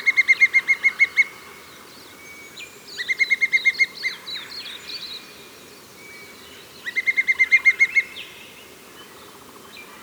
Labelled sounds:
Pallid Cuckoo (Cacomantis pallidus)
- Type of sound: call, song
- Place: Latrobe, Latrobe Council, Tasmania, Australia
- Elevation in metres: 10
- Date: 2019-10-03 09:00